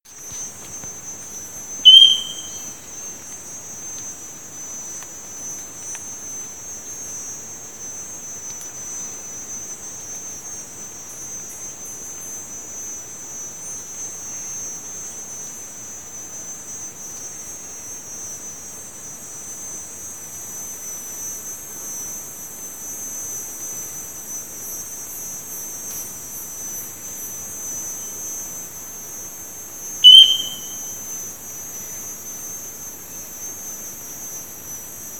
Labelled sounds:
Grey-tailed Piha (Snowornis subalaris)
- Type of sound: call
- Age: adult
- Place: Reserva Natural La Isla Escondida, Orito, Putumayo, Colombia
- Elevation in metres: 850
- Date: 2020-02-11 15:45
- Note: A really high pitch call from a single bird